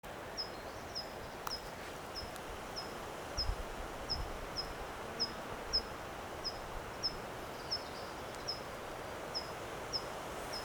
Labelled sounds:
Tree Pipit (Anthus trivialis)
- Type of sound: alarm call
- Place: Yamanchurino, Yalchiksky District, Chuvashia Republic, Russian Federation
- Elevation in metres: 100
- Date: 2022-06-26 12:00